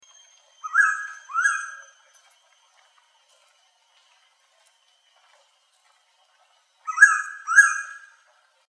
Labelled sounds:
Mangrove Pitta (Pitta megarhyncha)
- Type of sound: call
- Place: Ketam Mangroves, Pulau Ubin, Singapore
- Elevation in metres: 0
- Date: 2020-11-25 09:00
- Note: Background noise removed